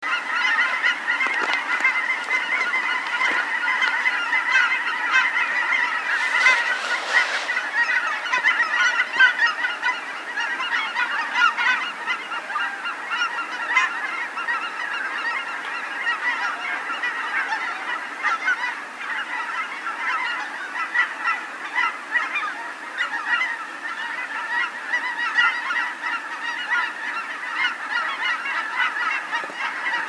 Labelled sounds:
Cackling Goose (Branta hutchinsii)
- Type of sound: call
- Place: William Finley NWR, Bruce Rd Marsh, Willamette Valley (near Corvallis), Benton County, Oregon, United States
- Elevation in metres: 80
- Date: 2018-12-30 14:07